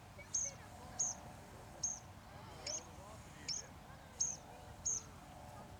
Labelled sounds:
Tree Pipit (Anthus trivialis)
- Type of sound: flight call
- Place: Wijk bij Duurstede, Wijk bij Duurstede, Utrecht, Netherlands
- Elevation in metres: 5
- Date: 2019-08-31 10:09
- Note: Flight calls given during autumn migration. The 3rd and 4th call very much resemble water/rock pipit. After analysis of both calls and comparing with criteria published bij Fijen (Dutch Birding, 2014, 36 (2):87-95) and discussion with the author, the calls fit neither of the two species (incl ssp. spinoletta) very well, although it is closer to water than rock pipit based on the criteria. The recording data (Aug 31) is however too early in autumn for a Water Pipit to migrate over NL. Looking at the rhythm at which all calls are given, all recorded calls are presumably given by the same bird, i.e. a Tree Pipit